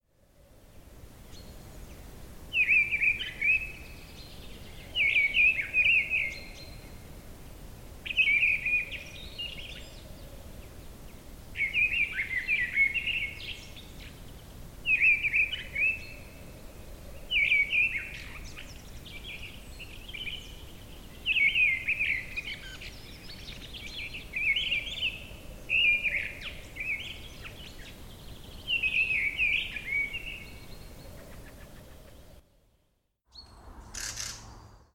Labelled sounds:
Mistle Thrush (Turdus viscivorus)
- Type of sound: song
- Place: Sala, Västmanlands län, Sweden
- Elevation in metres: 100
- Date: 2017-04-17 06:30
- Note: This is a re-edited version of an existing clip - I amplified the song a little and have added a very brief call burst (I had a long sequence of the alarm call but it was ruined by aircraft noise)